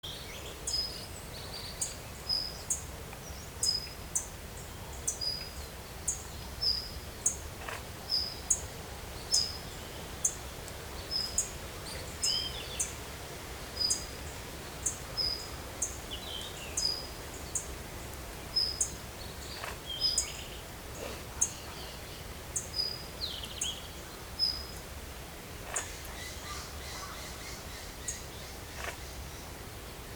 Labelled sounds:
Yellow-throated Bunting (Emberiza elegans)
- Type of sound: alarm call
- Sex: female, male
- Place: Gornyy Khutor, Chernigovskiy rayon, Primorskiy kray, Russian Federation
- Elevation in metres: 180
- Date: 2015-05-20 08:00